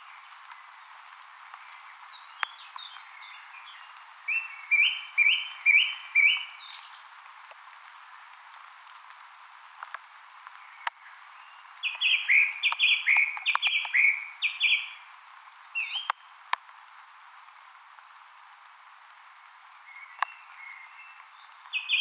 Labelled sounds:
Song Thrush (Turdus philomelos)
- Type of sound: song